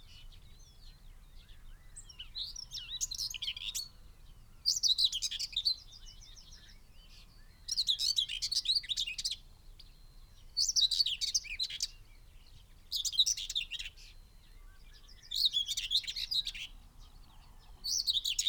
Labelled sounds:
Common Whitethroat (Curruca communis)
- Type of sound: song